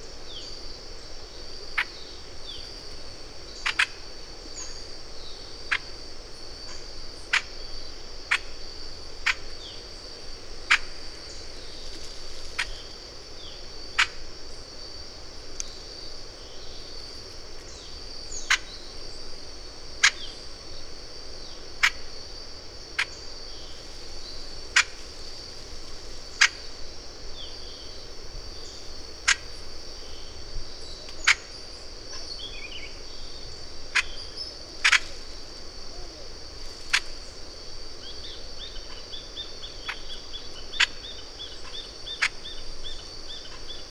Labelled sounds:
Crested Oropendola (Psarocolius decumanus)
- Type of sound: song